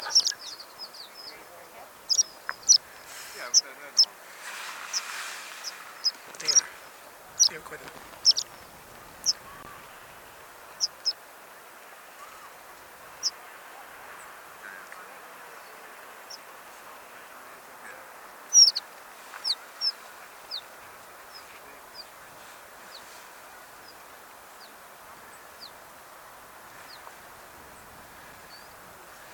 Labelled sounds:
Horned Lark (Eremophila alpestris)
- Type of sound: flight call
- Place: Croton Point Park, Croton-on-Hudson, Westchester County, New York, United States
- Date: 2021-02-06 16:00
- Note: 10-12 flying over